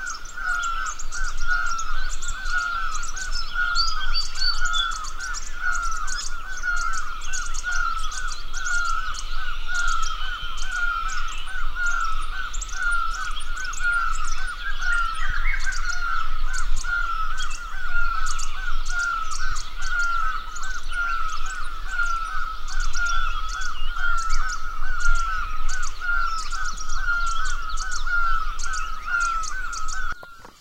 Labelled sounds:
Great Barbet (Psilopogon virens)
- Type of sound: song